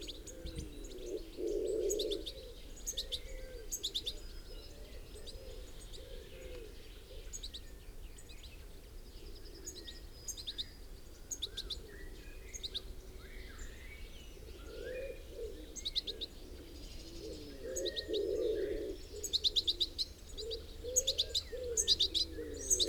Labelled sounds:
European Goldfinch (Carduelis carduelis)
- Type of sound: call